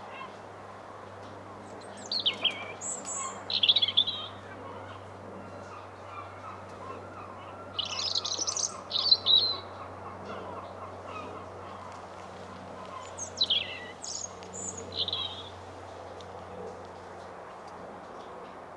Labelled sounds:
European Robin (Erithacus rubecula)
- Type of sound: song